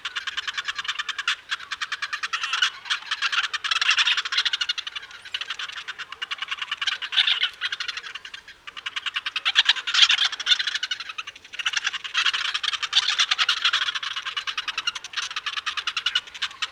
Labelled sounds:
Marabou Stork (Leptoptilos crumenifer)
- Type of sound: call